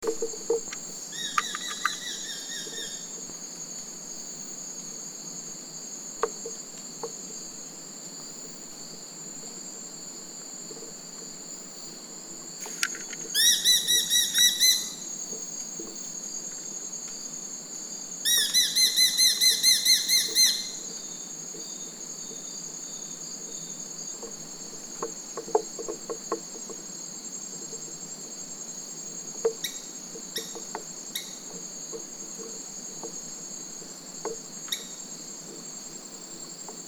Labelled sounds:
Bat Falcon (Falco rufigularis)
- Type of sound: call, song
- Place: RPPN Estação Veracel, Porto Seguro, Bahia, Brazil
- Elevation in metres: 90
- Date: 2015-04-16 07:00
- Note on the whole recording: FCF01404 - Fonoteca Casa da Floresta